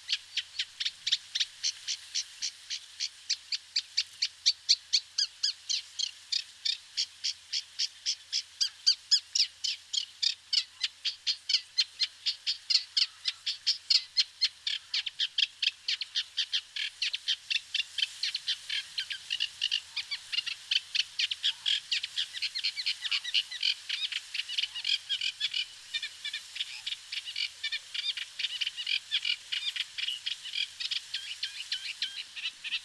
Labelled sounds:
Eurasian Reed Warbler (Acrocephalus scirpaceus)
- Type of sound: song